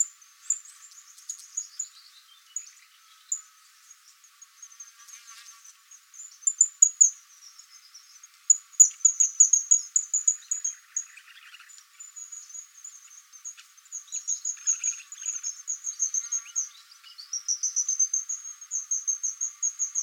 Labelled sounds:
Black-throated Sparrow (Amphispiza bilineata)
- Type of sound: call